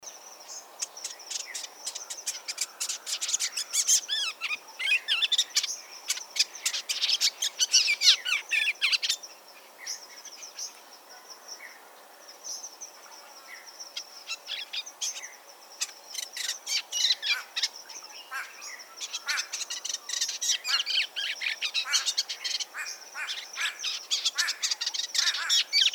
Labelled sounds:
Eastern Olivaceous Warbler (Iduna pallida)
- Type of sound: song
- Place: Sagala Lodge, Tsavo West, Kenya
- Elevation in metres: 600
- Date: 2018-12-08 06:53